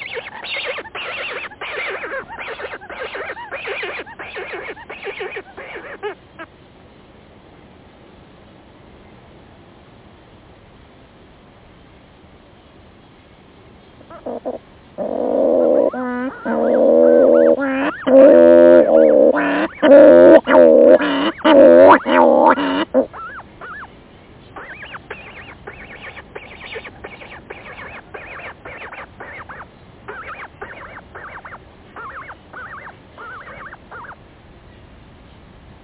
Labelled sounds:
Cory's Shearwater (Calonectris borealis)
- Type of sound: begging call